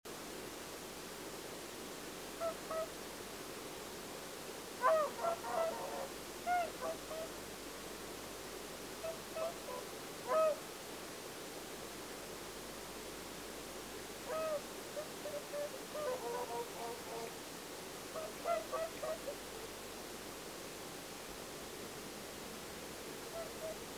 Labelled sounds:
Whooper Swan (Cygnus cygnus)
- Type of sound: flight call, nocturnal flight call
- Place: Baile nan Granndach, Strath Spè, Na Gaidhealtachd, Scotland, United Kingdom
- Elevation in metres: 220
- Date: 2020-10-08 03:22
- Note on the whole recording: Recording of a herd flying over at night